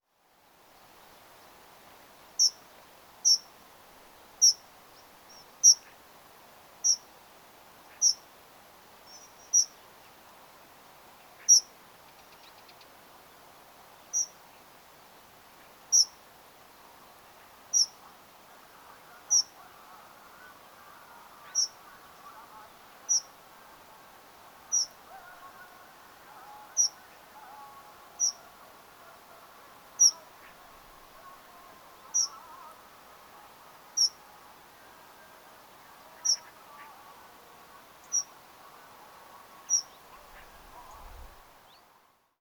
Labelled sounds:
Dunnock (Prunella modularis)
- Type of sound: call
- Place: Marjal dels Moros (Sagunt), Valencia, Comunidad Valenciana, Spain
- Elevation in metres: 0
- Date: 2021-02-15 11:00